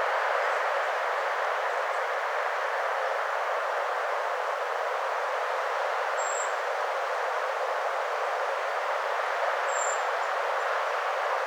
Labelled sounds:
Eurasian Treecreeper (Certhia familiaris)